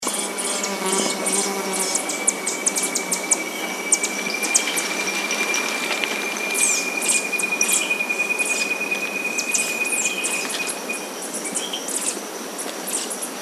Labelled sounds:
Tyrannine Woodcreeper (Dendrocincla tyrannina)
- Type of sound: song
- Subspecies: tyrannina
- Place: Ecuador Cristal, Esmeraldas, Ecuador
- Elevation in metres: 1720
- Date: 2007-05-04 10:49